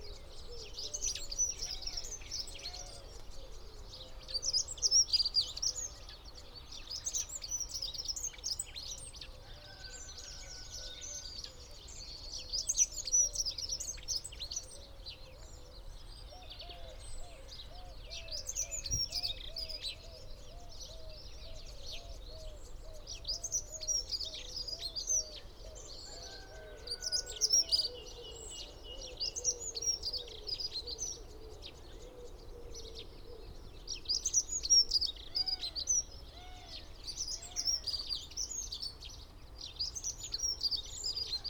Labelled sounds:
Dunnock (Prunella modularis)
- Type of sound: song